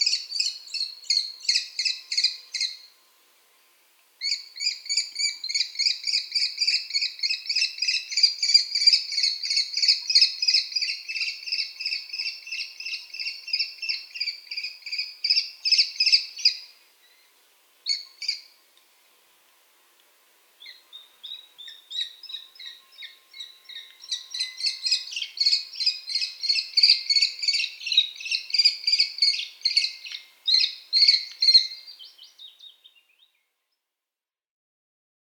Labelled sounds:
Common Kestrel (Falco tinnunculus)